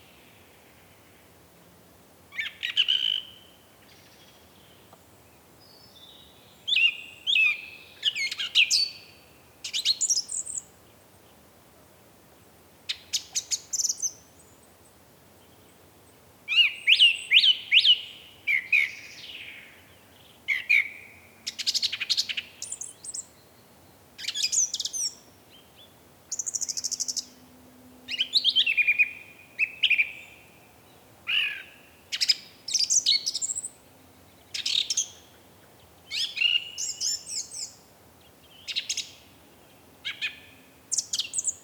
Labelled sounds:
Song Thrush (Turdus philomelos)
- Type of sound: song